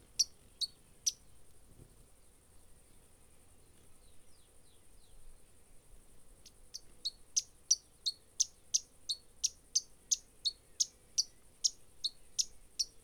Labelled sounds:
White-vented Violetear (Colibri serrirostris)
- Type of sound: song